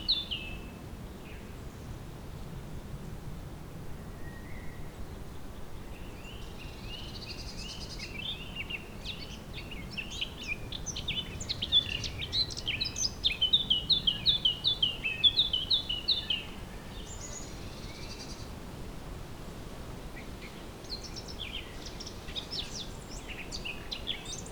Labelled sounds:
Eurasian Blackcap (Sylvia atricapilla)
- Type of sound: song